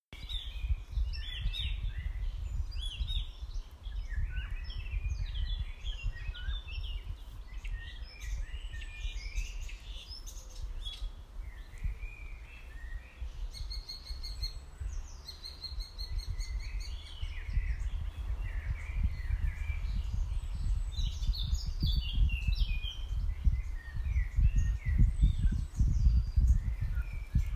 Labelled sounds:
Common Starling (Sturnus vulgaris)
- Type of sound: imitation, song
- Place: Mittelsachsen (near Freiberg), Chemnitz, Sachsen, Germany
- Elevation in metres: 480
- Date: 2020-05-06 11:30
- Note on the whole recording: Recorded at the same location as XC555759 . The bird was sitting calmly on a relatively low hanging branch (ca. 3 metres) imitating Oriolus oriolus and Falco tinnunculus among others, while moving its wings rhythmically